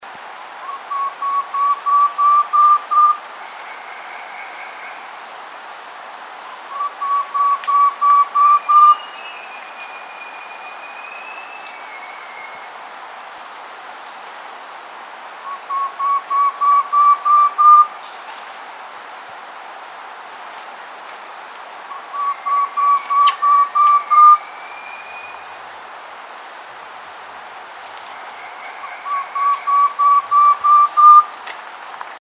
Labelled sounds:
Tepui Antpitta (Myrmothera simplex)
- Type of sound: song
- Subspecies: simplex
- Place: La Escalera, Sierra de Lema, Bolívar, Venezuela
- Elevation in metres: 1100
- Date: 2005-10-21 16:30
- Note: Photo of the same bird: